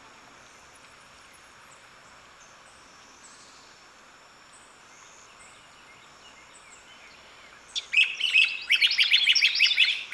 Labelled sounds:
Great Crested Flycatcher (Myiarchus crinitus)
- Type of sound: call